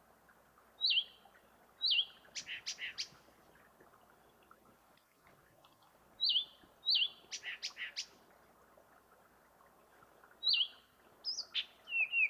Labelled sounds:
Blyth's Reed Warbler (Acrocephalus dumetorum)
- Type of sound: song